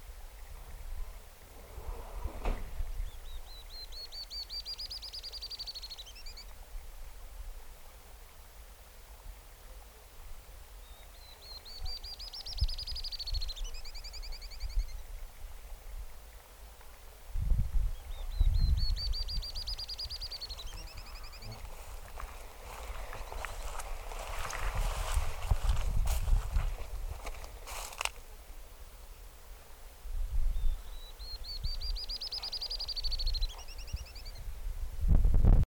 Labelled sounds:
Itatiaia Spinetail (Asthenes moreirae)
- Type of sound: song